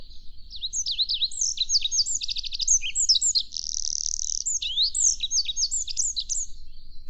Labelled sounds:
Olive-backed Pipit (Anthus hodgsoni)
- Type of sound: song
- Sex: male
- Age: adult
- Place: Bogdain Khid, Bayanzu'rx, Ulaanbaatar, Mongolia
- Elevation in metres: 1900
- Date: 2023-05-22 07:48